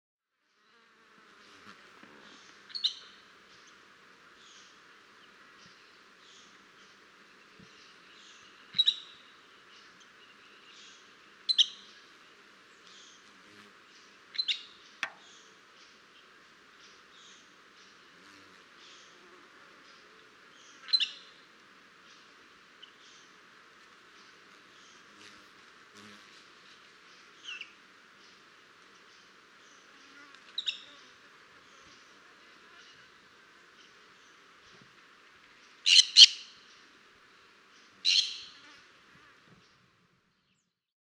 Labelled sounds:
Green-cheeked Parakeet (Pyrrhura molinae)
- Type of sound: call
- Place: Calilegua NP, Jujuy, Argentina
- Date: 2013-10-20 16:00